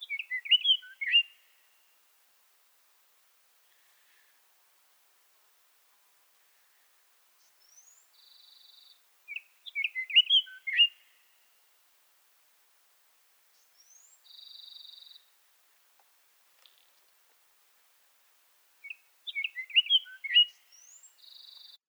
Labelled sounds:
Scott's Oriole (Icterus parisorum)
- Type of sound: song